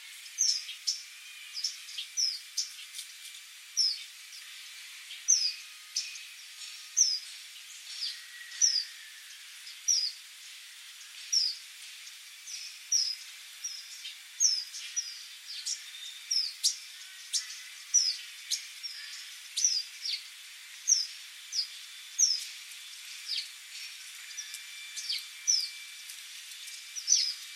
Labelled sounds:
Black Phoebe (Sayornis nigricans)
- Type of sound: call
- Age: juvenile
- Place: Centro deportivo Sullivan, Ensenada, Baja California, Mexico
- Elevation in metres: 10
- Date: 2018-11-26 09:40
- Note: it was a juvenile on the floor, fall down from the nest nearby Amplified 2dB and High Pass Filter (2.7 Khz 24dB) with Audacity